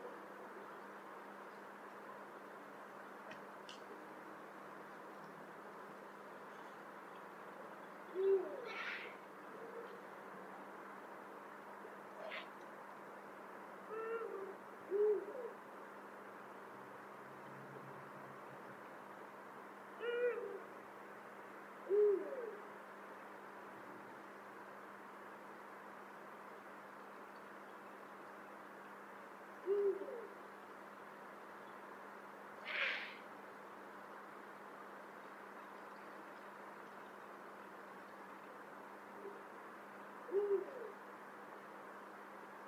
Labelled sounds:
Eurasian Eagle-Owl (Bubo bubo)